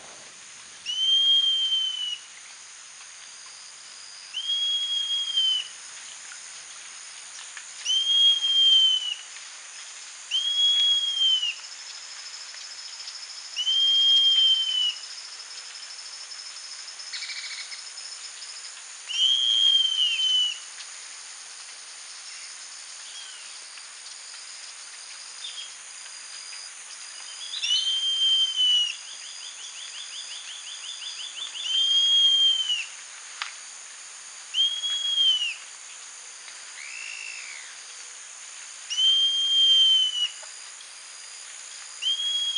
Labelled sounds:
Rusty-margined Flycatcher (Myiozetetes cayanensis)